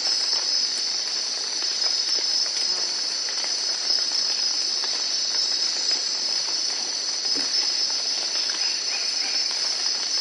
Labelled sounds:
Spot-tailed Sparrowhawk (Accipiter trinotatus)
- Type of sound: call